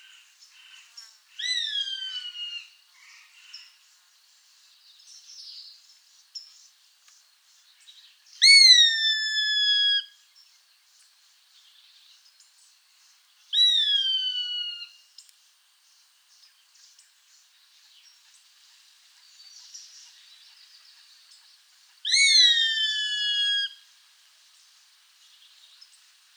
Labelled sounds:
Grey Hawk (Buteo plagiatus)
- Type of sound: call